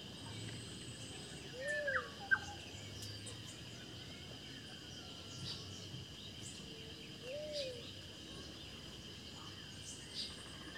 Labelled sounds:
Yellow-tufted Dacnis (Dacnis egregia)